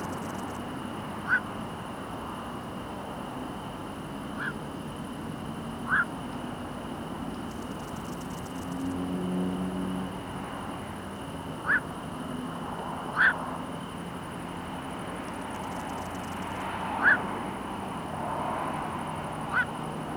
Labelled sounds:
Black-crowned Night Heron (Nycticorax nycticorax)
- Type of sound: nocturnal flight call